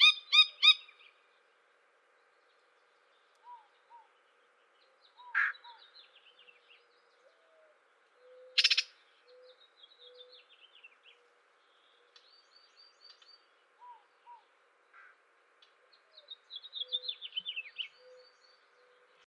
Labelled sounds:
Yellow-breasted Chat (Icteria virens)
- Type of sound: song